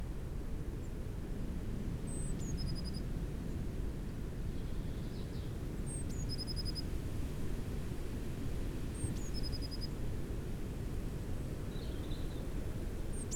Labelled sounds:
Eurasian Blue Tit (Cyanistes caeruleus)
- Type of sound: call, song
- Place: Ryedale District (near West Lutton), North Yorkshire, England, United Kingdom
- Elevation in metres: 90
- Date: 2017-01-31 08:21
- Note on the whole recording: Blue tit calls ... song ..? not filtered ... parabolic ... background noise ... pair close to a nest hole